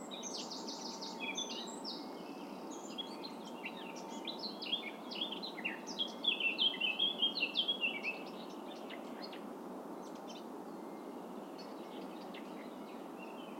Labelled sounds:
Eurasian Blackcap (Sylvia atricapilla)
- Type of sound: song